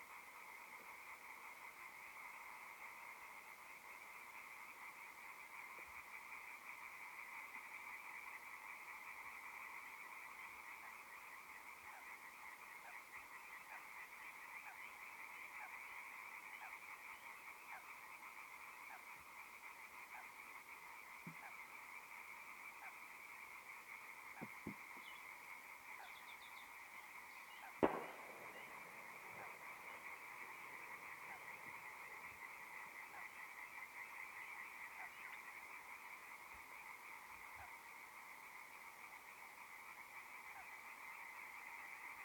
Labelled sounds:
Spotted Crake (Porzana porzana)
- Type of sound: song